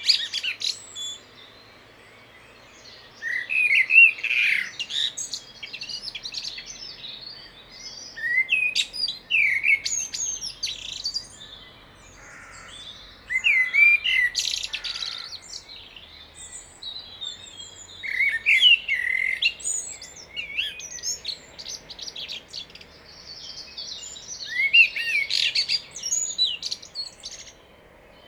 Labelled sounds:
Common Blackbird (Turdus merula)